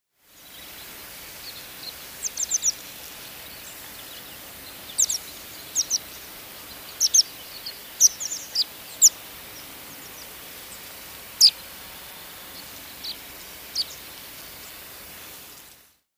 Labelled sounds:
Buff-bellied Pipit (Anthus rubescens)
- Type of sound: flight call
- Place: Crown Point, Mission Bay, San Diego, California, United States
- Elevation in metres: 0
- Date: 2017-02-09 07:44
- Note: a pair flew over my head, more in background